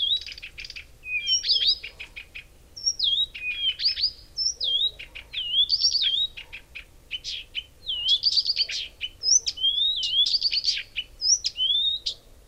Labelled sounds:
Blyth's Reed Warbler (Acrocephalus dumetorum)